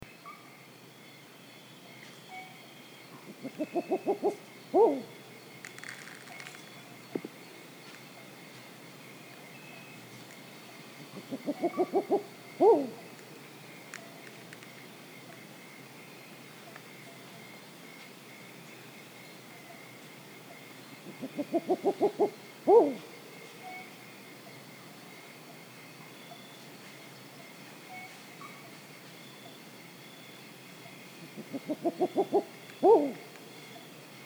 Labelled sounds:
Black-banded Owl (Strix huhula)
- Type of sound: song
- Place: Reserva Biológica do Tinguá, Nova Iguaçu, RJ, Brazil
- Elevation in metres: 750
- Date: 2021-07-27 19:00